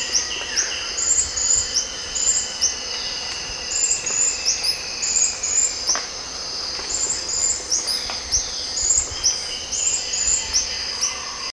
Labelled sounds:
Straight-billed Hermit (Phaethornis bourcieri)
- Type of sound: song